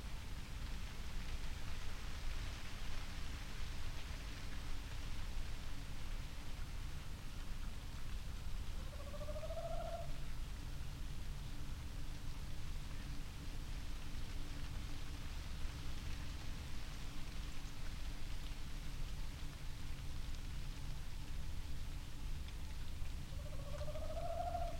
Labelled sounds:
Tawny Owl (Strix aluco)
- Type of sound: call